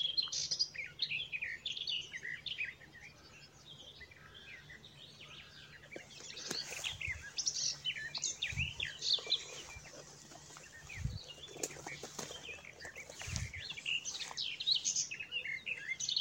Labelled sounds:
Garden Warbler (Sylvia borin)
- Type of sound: song